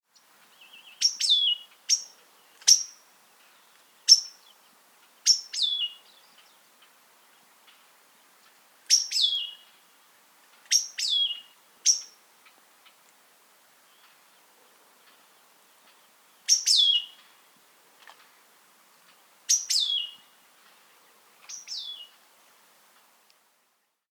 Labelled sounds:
Kurrichane Thrush (Turdus libonyana)
- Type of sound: call
- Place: Mutinondo Wilderness area, Northern Province, Zambia
- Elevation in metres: 1500
- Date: 2021-08-01